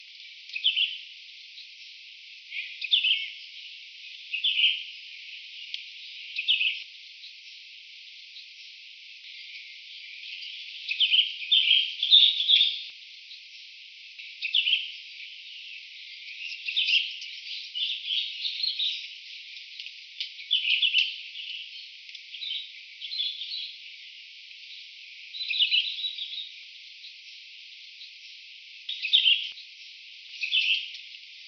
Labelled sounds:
Sooty-headed Bulbul (Pycnonotus aurigaster)
- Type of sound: call
- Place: Muang Pattaya, Amphoe Bang Lamung, Chang Wat Chon Buri, Thailand
- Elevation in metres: 20
- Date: 2017-02-02 09:00